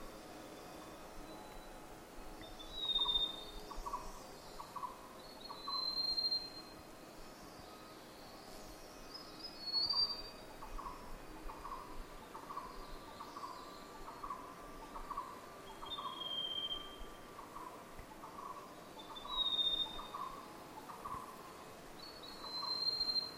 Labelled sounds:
Mountain Tailorbird (Phyllergates cucullatus)
- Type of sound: song
- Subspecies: cucullatus
- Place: Mount Kerinci, West Sumatra, Sumatra, Indonesia
- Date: 2014-06-20